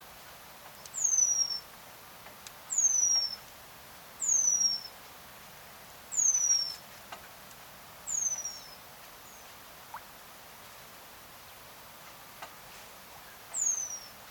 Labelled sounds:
Eurasian Penduline Tit (Remiz pendulinus)
- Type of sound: call
- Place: Vega Media (near Finca Maximino), Murcia, Región de Murcia, Spain
- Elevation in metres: 120
- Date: 2022-10-10